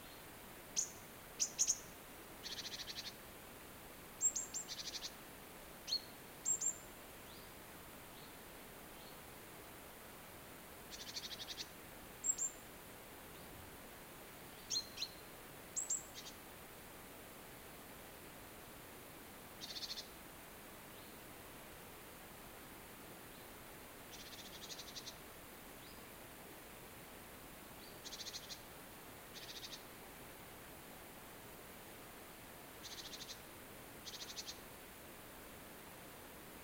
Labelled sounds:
Great Tit (Parus major)
- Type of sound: call
- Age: adult
- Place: Dubrava, Brescki rajon, Brest Region, Belarus
- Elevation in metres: 160
- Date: 2021-09-03 06:38
- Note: May be this is Great Tit?